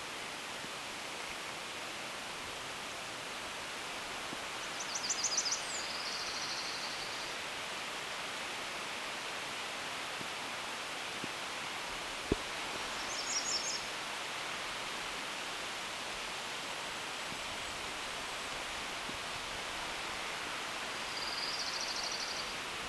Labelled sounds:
Orange-crowned Warbler (Leiothlypis celata)
- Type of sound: song